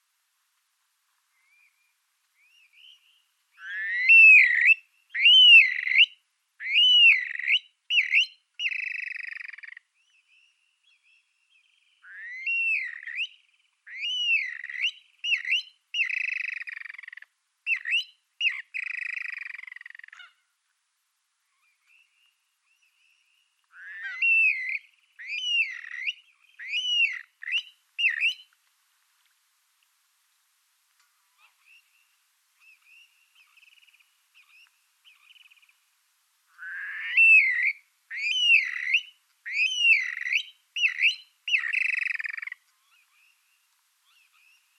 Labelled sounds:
Plumbeous Rail (Pardirallus sanguinolentus)
- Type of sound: song
- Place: Torres del Paine, XII Region, Chile
- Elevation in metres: 90
- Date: 2015-04-13 14:00